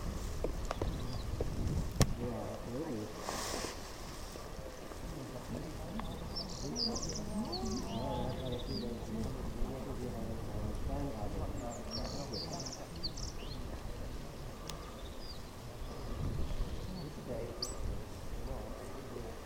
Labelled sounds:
Kozlov's Accentor (Prunella koslowi)
- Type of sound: song
- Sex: male
- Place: Bayandalai, Ömnögovi, Mongolia
- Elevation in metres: 2300
- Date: 2018-06-12 10:00